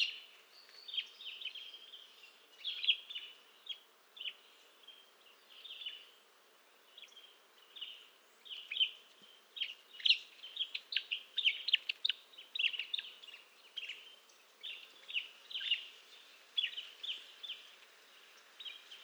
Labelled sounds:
Grey Silky-flycatcher (Ptiliogonys cinereus)
- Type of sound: call